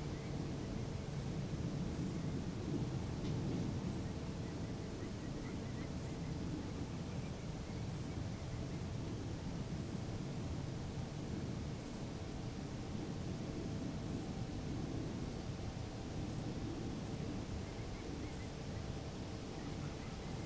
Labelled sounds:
Eurasian Whimbrel (Numenius phaeopus)
- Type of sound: nocturnal flight call